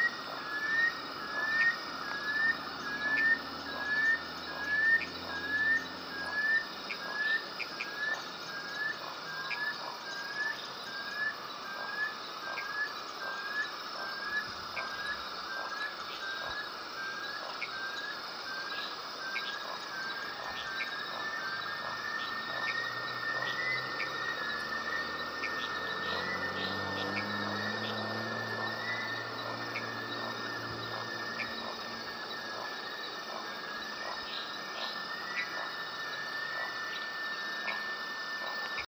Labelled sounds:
Uniform Crake (Amaurolimnas concolor)
- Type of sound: song